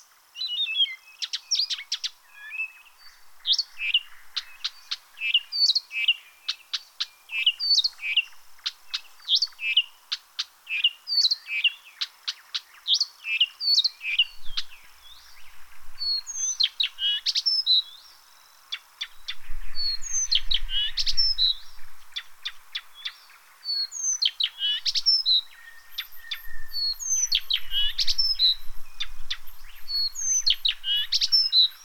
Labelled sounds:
Blyth's Reed Warbler (Acrocephalus dumetorum)